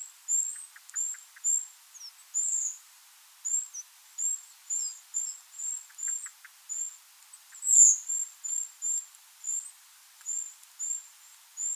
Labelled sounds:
Eurasian Treecreeper (Certhia familiaris)
- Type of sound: call